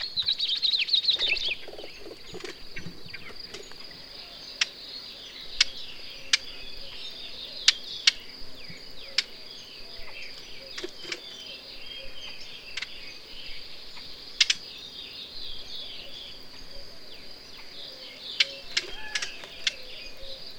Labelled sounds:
Hooded Oriole (Icterus cucullatus)
- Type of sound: call